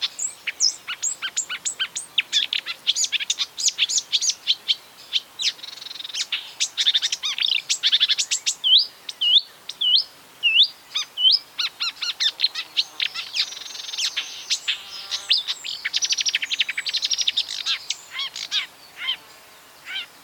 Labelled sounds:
Marsh Warbler (Acrocephalus palustris)
- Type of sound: song